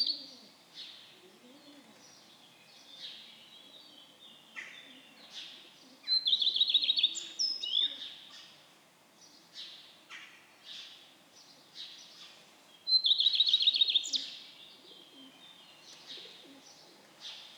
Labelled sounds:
Common Redstart (Phoenicurus phoenicurus)